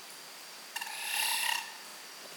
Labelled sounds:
African Broadbill (Smithornis capensis)
- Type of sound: call
- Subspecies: meinertzhageni
- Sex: male
- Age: adult
- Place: Kakamega Forest, Kakamega County, Kenya
- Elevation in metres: 1600
- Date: 2024-02-18 17:04
- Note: Calling regularly while displaying from same perch in rain forest. Recording amplified and high pass filter applied using Audacity